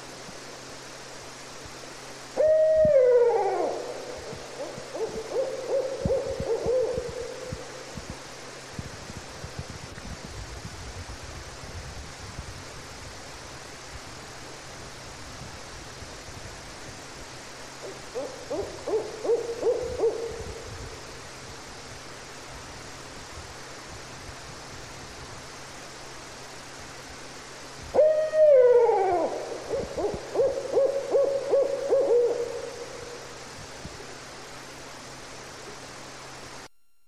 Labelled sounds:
Barred Owl (Strix varia)